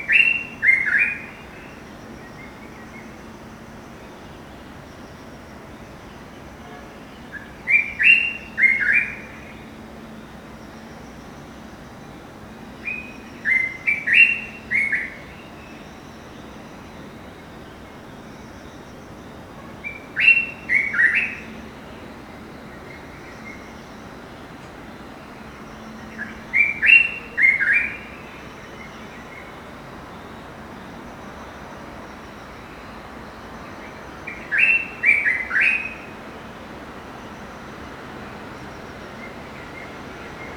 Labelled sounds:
Dark-capped Bulbul (Pycnonotus tricolor)
- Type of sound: song